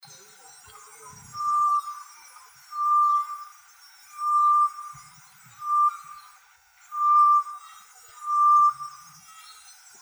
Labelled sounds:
Grey-headed Bushshrike (Malaconotus blanchoti)
- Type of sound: song
- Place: Mzima Springs, Tsavo West, Kenya
- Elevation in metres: 700
- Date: 2013-11-29 10:00